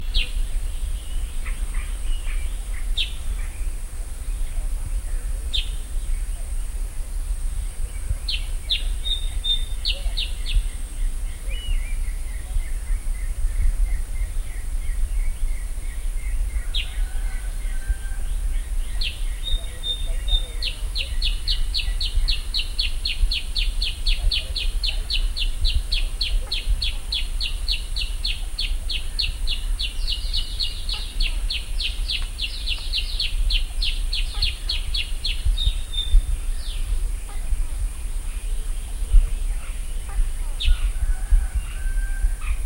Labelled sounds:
Black-headed Bulbul (Brachypodius melanocephalos)
- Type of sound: call
- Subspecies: melanocephalos
- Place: Rawa Danau, Padarincang, Serang, Banten, Indonesia
- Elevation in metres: 90
- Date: 1988-09-23 11:24